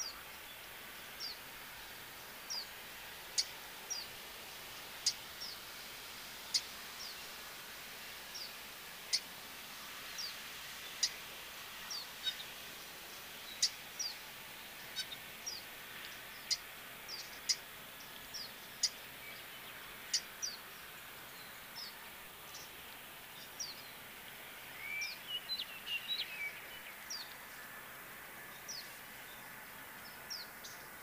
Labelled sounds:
Common Starling (Sturnus vulgaris)
- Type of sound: song